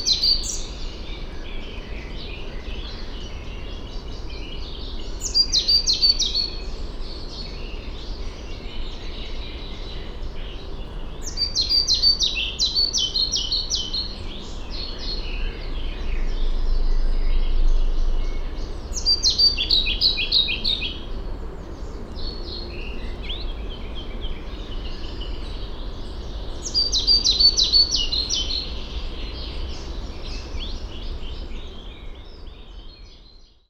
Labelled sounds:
European Pied Flycatcher (Ficedula hypoleuca)
- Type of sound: song